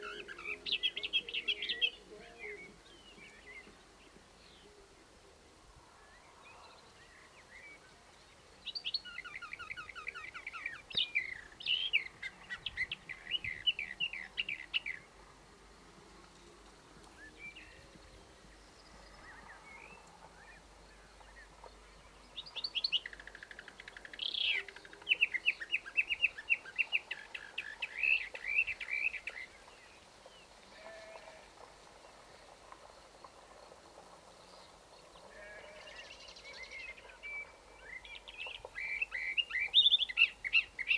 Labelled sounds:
Eastern Orphean Warbler (Curruca crassirostris)
- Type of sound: song